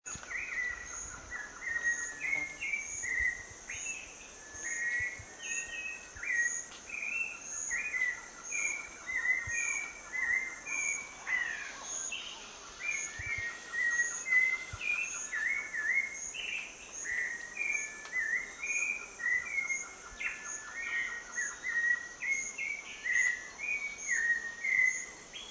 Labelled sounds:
Cocoa Thrush (Turdus fumigatus)
- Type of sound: song
- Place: Novo Progresso, Pará, Brazil
- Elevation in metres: 100
- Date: 2008-07-24 08:00
- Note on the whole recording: in varzea forest